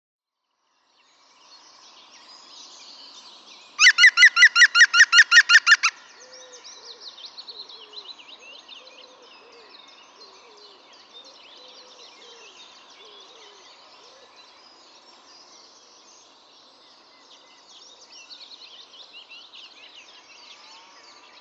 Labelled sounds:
European Green Woodpecker (Picus viridis)
- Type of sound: song
- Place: Drongengoedbos, Ursel, Oost-Vlaanderen, Belgium
- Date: 2011-04-23